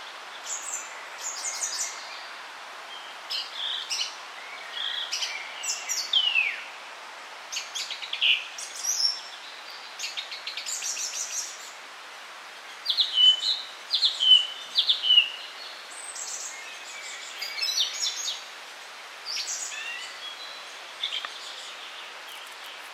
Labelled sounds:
Song Thrush (Turdus philomelos)
- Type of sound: song